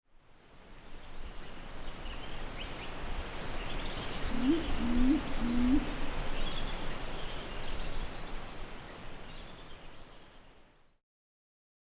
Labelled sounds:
Dark-backed Imperial Pigeon (Ducula lacernulata)
- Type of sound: song
- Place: Gunung Halimun National Park, Java, Indonesia
- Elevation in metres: 850